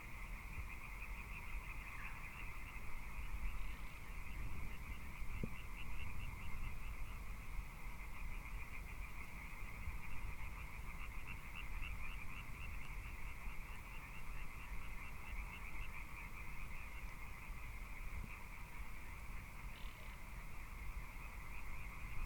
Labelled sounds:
Baillon's Crake (Zapornia pusilla)
- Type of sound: song